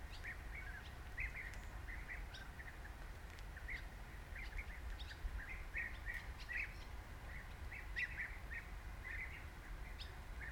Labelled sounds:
European Bee-eater (Merops apiaster)
- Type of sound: flight call